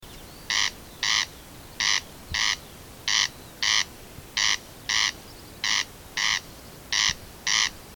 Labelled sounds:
Corn Crake (Crex crex)
- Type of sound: song
- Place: Shetland, United Kingdom
- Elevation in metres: 20